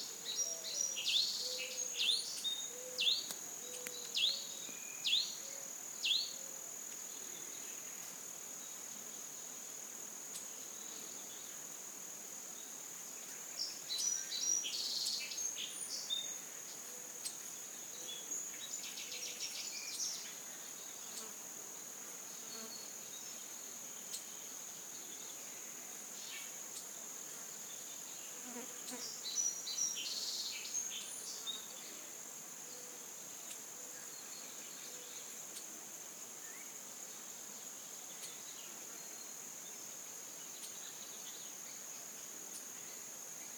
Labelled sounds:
Hutton's Vireo (Vireo huttoni)